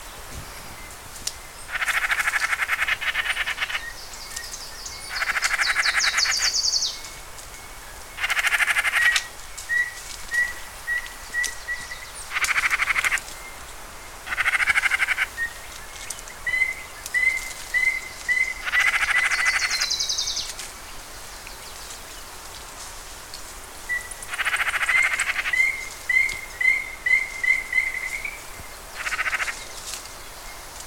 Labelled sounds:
Yellow-billed Cacique (Amblycercus holosericeus)
- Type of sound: call
- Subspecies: australis
- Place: Podocarpus Cajanuma, Loja, Ecuador
- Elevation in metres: 2500
- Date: 1993-12-25
- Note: ID certainty 100%. (Archiv. tape 23 side B track 39 seq. A)